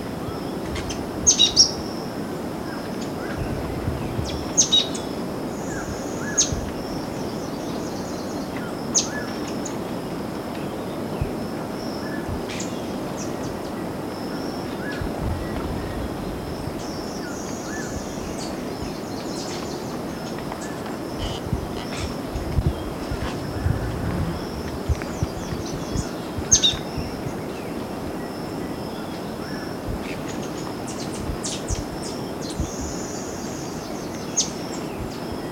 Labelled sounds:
Orange-bellied Euphonia (Euphonia xanthogaster)
- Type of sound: call